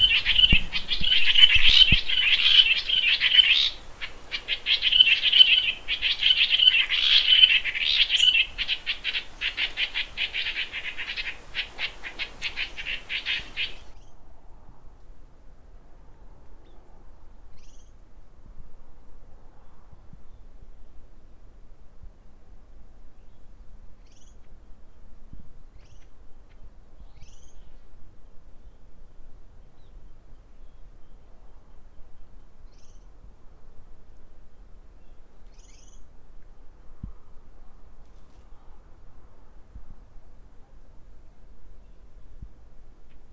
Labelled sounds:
Cape Batis (Batis capensis)